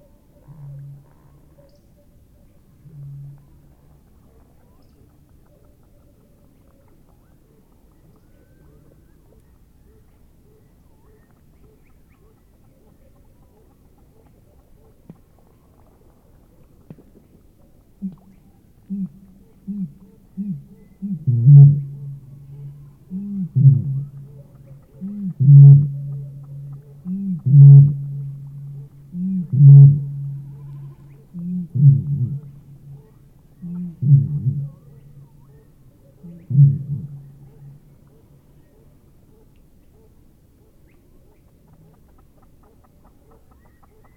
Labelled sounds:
Eurasian Bittern (Botaurus stellaris)
- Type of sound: song